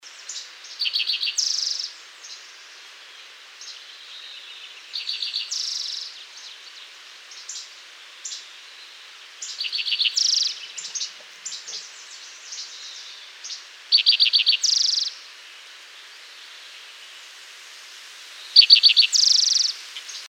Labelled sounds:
Spotted Towhee (Pipilo maculatus)
- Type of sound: song
- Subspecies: arcticus
- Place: Winifred, Fergus County, Montana, United States
- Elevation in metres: 700
- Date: 2014-06-05 08:55
- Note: singing on flooplain, at edge of low, successional growth with medium stature forest along Missouri River